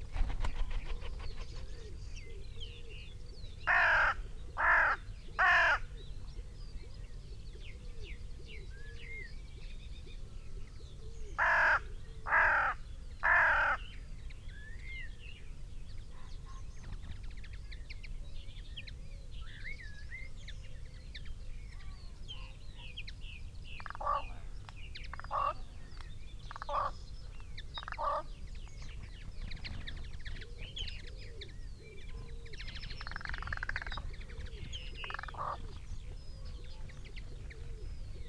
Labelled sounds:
Carrion Crow (Corvus corone)